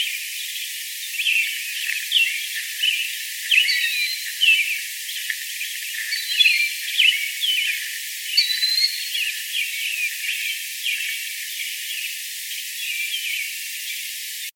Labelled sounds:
Killdeer (Charadrius vociferus)
- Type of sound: call